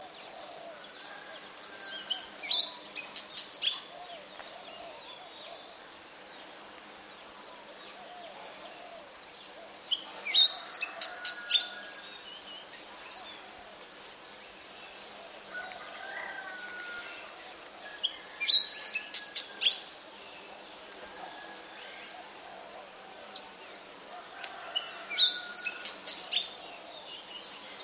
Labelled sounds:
White-bellied Bush Chat (Saxicola gutturalis)
- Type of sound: song
- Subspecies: luctuosus
- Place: Otan, Semau Island, Indonesia
- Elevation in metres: 50
- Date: 2012-08-12 07:00
- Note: Surprisingly distinctive song